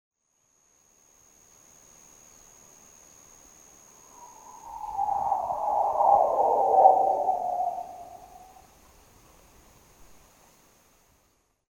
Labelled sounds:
Jabiru (Jabiru mycteria)
- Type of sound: jet sound
- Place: Reserva El Bagual, Formosa, Argentina
- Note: Instrumental sound with wings in flight display, a couple alone